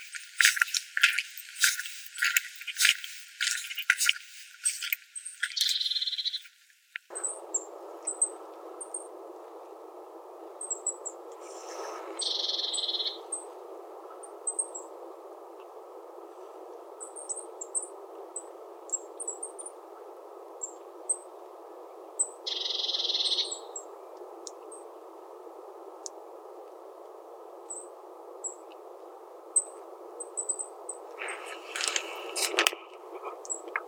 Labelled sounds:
Eurasian Blue Tit (Cyanistes caeruleus)
- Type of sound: alarm call